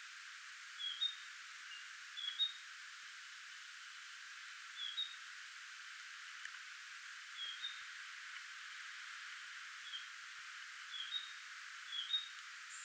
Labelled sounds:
Red-breasted Flycatcher (Ficedula parva)